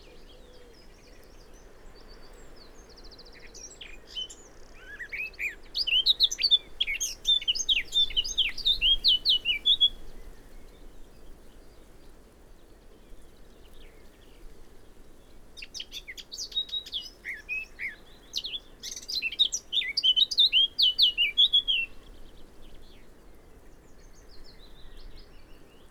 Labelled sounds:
Eurasian Blackcap (Sylvia atricapilla)
- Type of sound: song